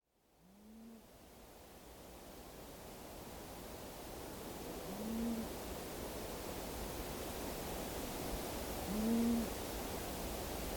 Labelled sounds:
Long-eared Owl (Asio otus)
- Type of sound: song
- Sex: male
- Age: adult
- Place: Great Britain (near Little Haywood), Staffordshire, England, United Kingdom
- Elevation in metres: 70
- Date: 2022-03-02 23:00
- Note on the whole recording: Recorded on unattended audiomoth